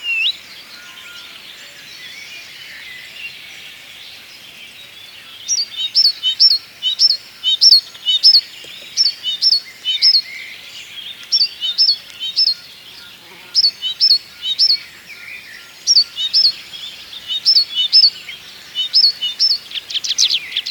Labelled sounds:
Blyth's Reed Warbler (Acrocephalus dumetorum)
- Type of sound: song